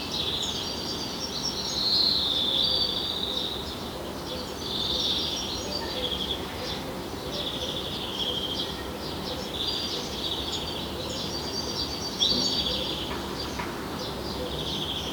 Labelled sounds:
European Greenfinch (Chloris chloris)
- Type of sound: song